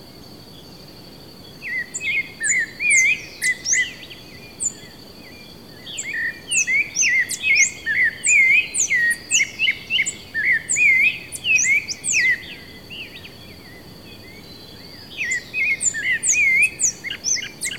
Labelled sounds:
Rufous-bellied Thrush (Turdus rufiventris)
- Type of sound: song